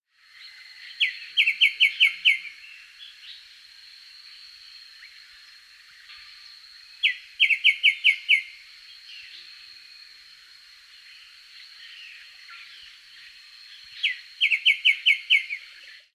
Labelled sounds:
White-winged Becard (Pachyramphus polychopterus)
- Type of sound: song
- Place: Villa Rica Coffee plantations, Pasco, Peru
- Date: 2008-08-02 06:30
- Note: ID certainty 100%. (Archiv. tape 535 side A track 122 seq. A)